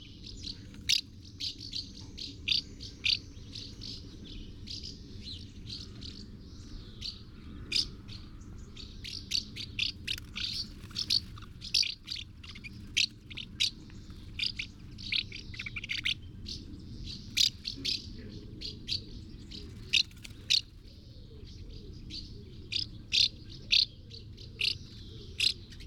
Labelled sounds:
Common House Martin (Delichon urbicum)